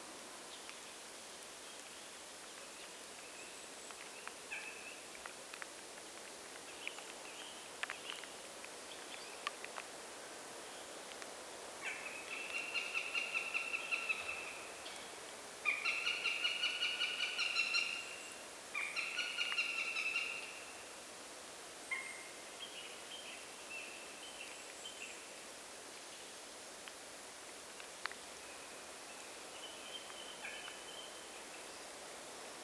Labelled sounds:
Northern Goshawk (Accipiter gentilis)
- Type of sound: song